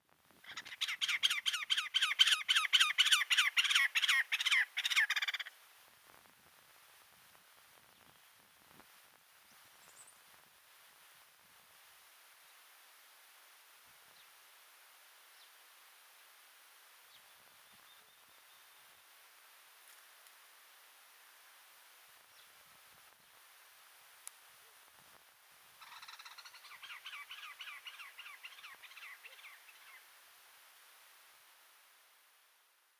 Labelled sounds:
Great Spotted Cuckoo (Clamator glandarius)
- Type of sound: call
- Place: Kollo, Tillabéri, Niger
- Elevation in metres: 180
- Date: 2018-06-30 10:30
- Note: Adult. Called a first time after landing in a tree, then went silent for a long time. Played back its own call briefly, after which it responded, then flew off and called again upon landing ca. 20m away (this recording)